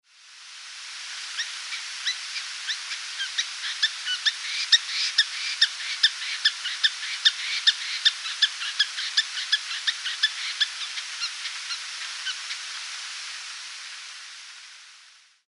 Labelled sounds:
White-fronted Woodpecker (Melanerpes cactorum)
- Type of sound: call
- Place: San Javier, Santa Fe, Argentina
- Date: 2005-11-03